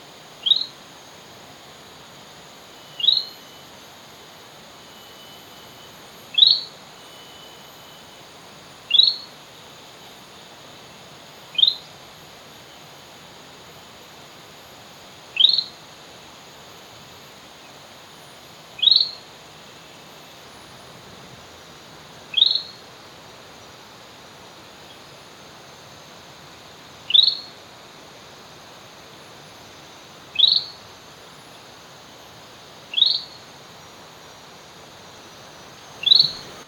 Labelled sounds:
Scaly-breasted Bulbul (Ixodia squamata)
- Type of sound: call
- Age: adult
- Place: Peninsular Malaysia (near Ipoh), Perak, Malaysia
- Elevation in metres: 100
- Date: 2020-08-13 09:30